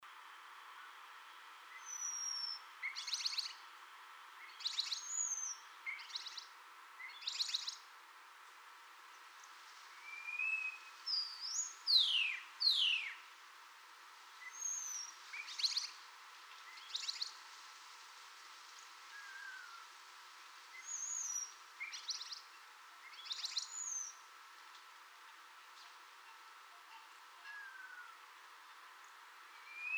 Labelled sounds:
Spotless Starling (Sturnus unicolor)
- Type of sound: song
- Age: adult
- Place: Feijó, Almada, Setúbal, Portugal
- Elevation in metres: 60
- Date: 2019-10-23 09:30
- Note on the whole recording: Editing: High-pass filter, some amplification. Equipment: Olympus LS-12 digital recorder with Audio-Technica ATR 6550 shotgun